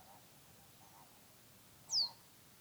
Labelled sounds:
Common Reed Bunting (Emberiza schoeniclus)
- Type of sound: call
- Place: Baix Ebre (near Riumar), Tarragona, Catalunya, Spain
- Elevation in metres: 0
- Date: 2024-02-18 11:00